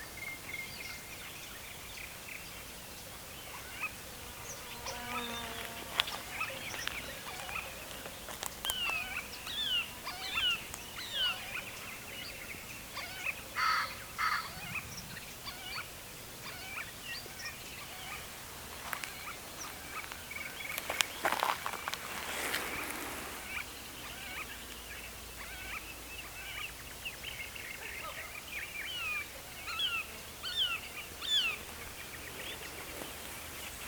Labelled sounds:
Shikra (Accipiter badius)
- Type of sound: call